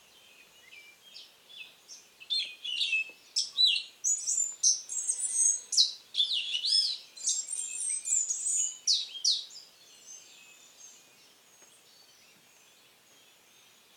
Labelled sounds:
Andean Slaty Thrush (Turdus nigriceps)
- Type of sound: call
- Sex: male
- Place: Doctor Manuel Belgrano, Jujuy, Argentina
- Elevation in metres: 2100
- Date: 2015-12-30 11:30